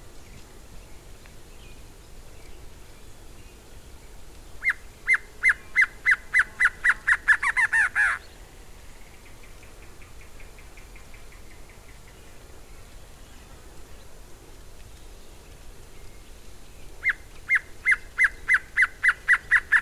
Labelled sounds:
Silvery-cheeked Antshrike (Sakesphorus cristatus)